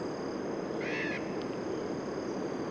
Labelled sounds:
Blue-headed Macaw (Primolius couloni)
- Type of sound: flight call
- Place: Pan de Azúcar, sector Huampal, PN Yanachaga-Chemillen, Pasco, Peru
- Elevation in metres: 1000
- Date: 2010-08-24 17:11
- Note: 2 birds, one called. species fairly common in the area, several small flocks seen/heard daily. Recorded on a CORBIDI expedition